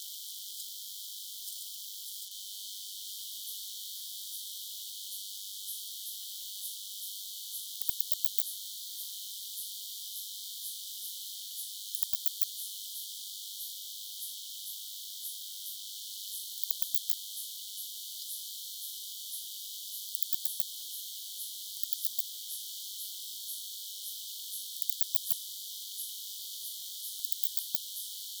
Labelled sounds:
Dodecanese Bright Bush-cricket (Poecilimon deplanatus)
- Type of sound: calling song
- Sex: male
- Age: adult
- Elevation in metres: 900
- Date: 2005-05-26
- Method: studio recording
- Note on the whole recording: original filename: PODE0508.wav, 3 kHz HP